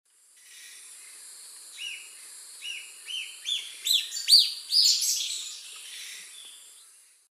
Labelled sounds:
Golden-headed Manakin (Ceratopipra erythrocephala)
- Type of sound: call
- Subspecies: berlepschi
- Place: Orellana: Right (s) bank Río Napo opposite 'La Selva Lodge' and 'Sacha Lodge', Ecuador
- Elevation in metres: 235